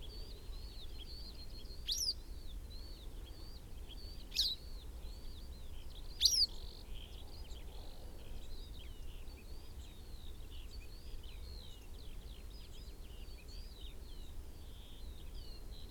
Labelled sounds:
Western Yellow Wagtail (Motacilla flava)